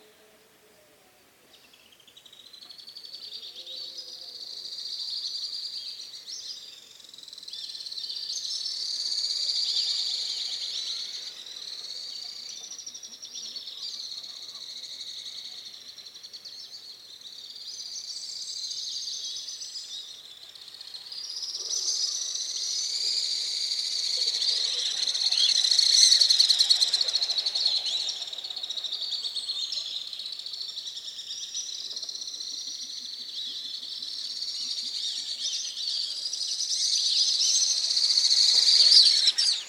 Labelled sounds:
Alpine Swift (Tachymarptis melba)